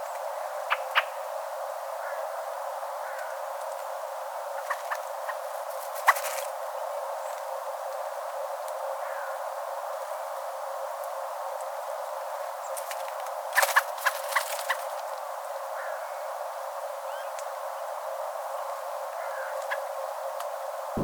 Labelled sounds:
Fieldfare (Turdus pilaris)
- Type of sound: call